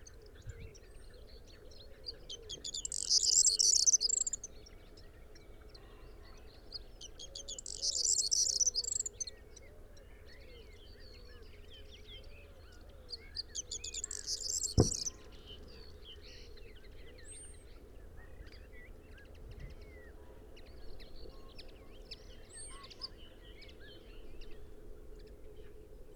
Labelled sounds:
Corn Bunting (Emberiza calandra)
- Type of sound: song